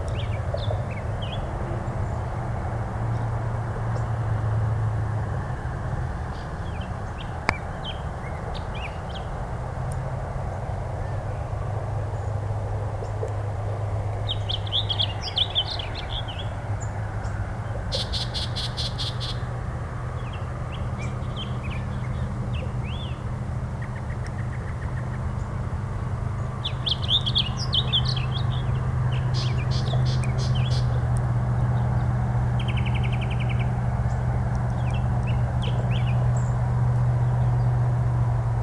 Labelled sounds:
Yellow-breasted Chat (Icteria virens)